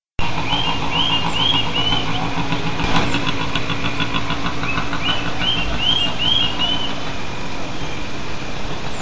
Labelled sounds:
Bright-rumped Attila (Attila spadiceus)
- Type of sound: song
- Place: Vereda La Linea, Apia, Risaralda, Colombia
- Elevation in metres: 2100
- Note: al fondo sonido de motocicleta , ya que es en una via